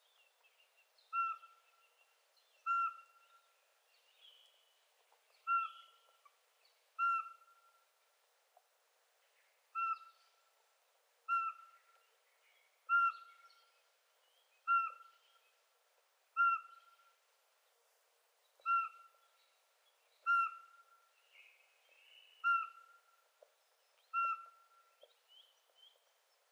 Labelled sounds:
Eurasian Pygmy Owl (Glaucidium passerinum)
- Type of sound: song